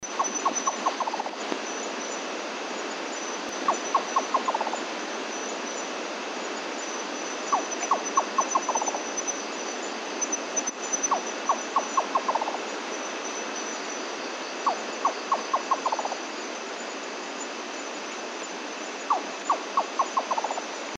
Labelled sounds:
Sulawesi Nightjar (Caprimulgus celebensis)
- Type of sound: song
- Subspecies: celebensis
- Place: Sulawesi: Ranowulu (near Bitung), Minahassa, Indonesia
- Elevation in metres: 240
- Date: 2014-08-27 19:51